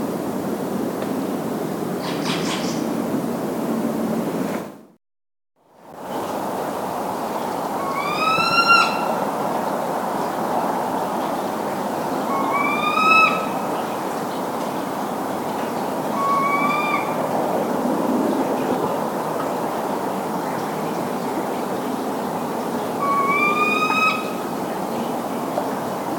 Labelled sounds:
Northern Saw-whet Owl (Aegolius acadicus)
- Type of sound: alarm call, call
- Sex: male
- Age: adult
- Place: Webster Road, Farmington, Franklin County, Maine, United States
- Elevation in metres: 120
- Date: 2020-12-30 18:00
- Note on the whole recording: Recorded in an area with balsam fir, spruce, eastern hemlock, eastern white pine, and various hardwoods. The recording starts with brief burst of "chitters" and then transitions to wails and toots. The first gap, between the chitters and the other sounds, was several tens of seconds (removed due to handling noise and dictation). The second gap occurred when I spliced two files together. Other edits: trimmed and normalized to -3 dB, which amplified the sounds. Equipment: Sony PCM-M10 and a Sennheiser ME67